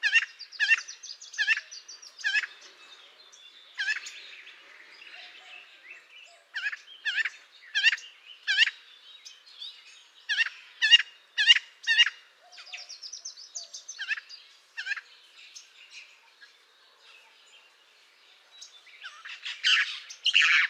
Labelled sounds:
White-fronted Amazon (Amazona albifrons)
- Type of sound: call